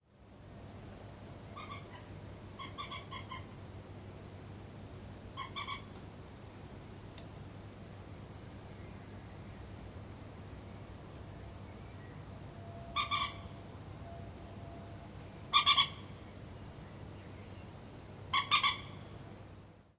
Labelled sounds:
Common Moorhen (Gallinula chloropus)
- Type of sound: nocturnal flight call
- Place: Dalfsen, Pleijendal (near Dalfsen), Dalfsen, Overijssel, Netherlands
- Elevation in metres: 10
- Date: 2019-04-17 05:00